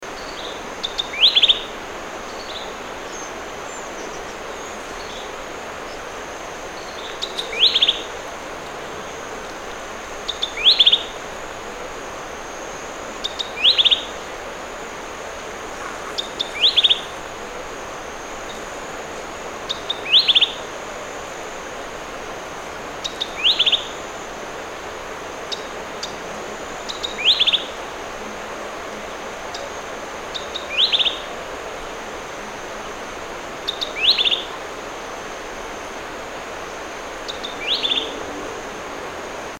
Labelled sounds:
Cabanis's Wren (Cantorchilus modestus)
- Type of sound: song
- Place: near La Concordia, Chiapas, Mexico
- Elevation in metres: 700
- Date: 2015-03-12 16:25